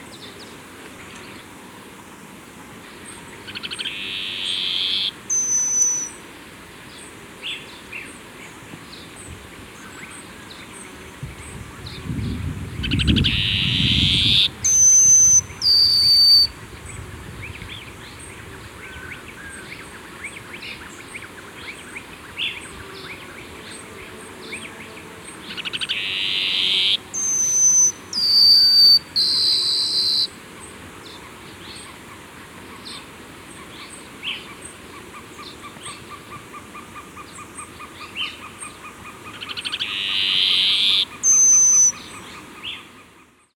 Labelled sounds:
Plain-colored Seedeater (Catamenia inornata)
- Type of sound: song